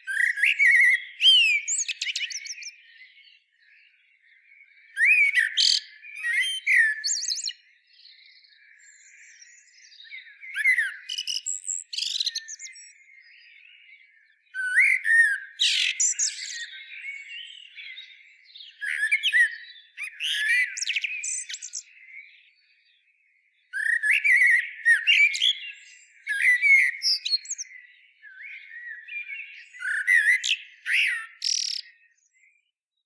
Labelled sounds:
Common Blackbird (Turdus merula)
- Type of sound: song